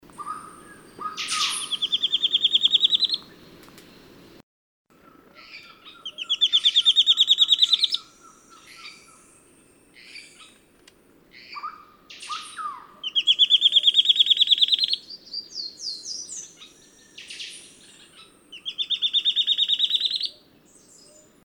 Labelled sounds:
Rufous Gnateater (Conopophaga lineata)
- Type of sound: Song
- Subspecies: vulgaris
- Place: Brazil Parque Estadual Intervales. Barra Grande, Brazil
- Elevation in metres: 800
- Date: 2003-10-30 09:23